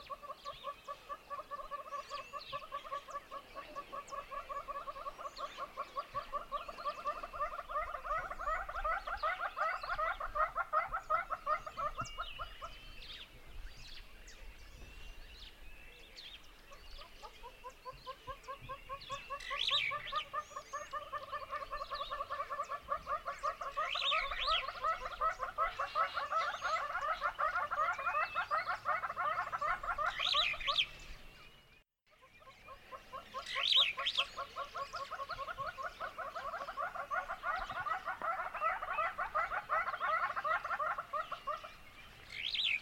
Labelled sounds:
Northern Red-billed Hornbill (Tockus erythrorhynchus)
- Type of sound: song